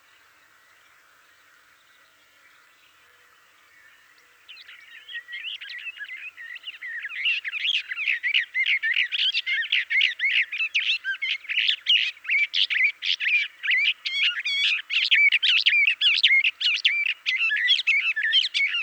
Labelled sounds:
Bendire's Thrasher (Toxostoma bendirei)
- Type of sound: song